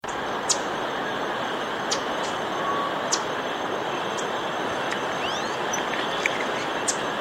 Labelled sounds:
Masked Tanager (Stilpnia nigrocincta)
- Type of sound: call
- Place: Serranía Cuchilla, Pilón Lajas Biosphere Reserve, Beni, Bolivia
- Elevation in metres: 500
- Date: 1998-10-20 18:11